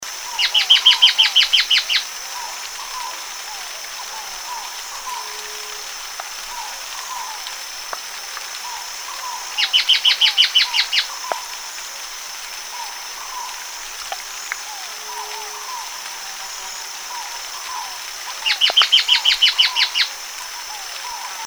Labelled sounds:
Fuscous Flycatcher (Cnemotriccus fuscatus)
- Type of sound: canto
- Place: Área 7 - Consultoria Terracal, Guadalupe-PI, Piauí, Brazil
- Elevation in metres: 135
- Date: 2015-03-22 06:30
- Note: remarks:verificar qual a subespécie; habitat:Cerrado/Caatinga; recorder:Sony PCM-M10; microphone:Sennheiser ME-066; volume setting:5.; weather:Chuva